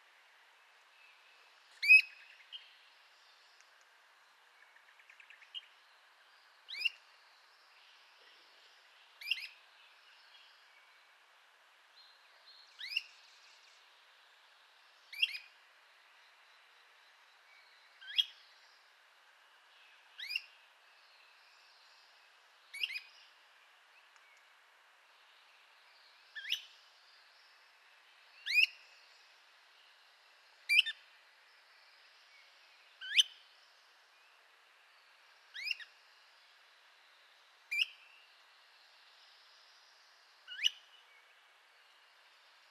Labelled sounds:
Nutting's Flycatcher (Myiarchus nuttingi)
- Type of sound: dawn song